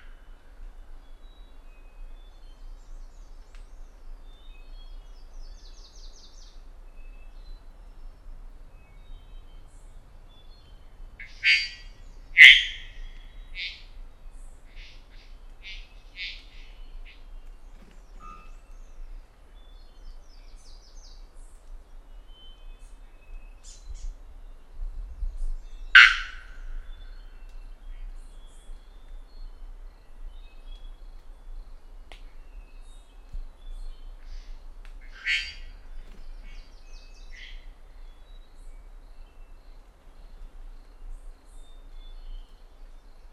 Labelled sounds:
Three-wattled Bellbird (Procnias tricarunculatus)
- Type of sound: song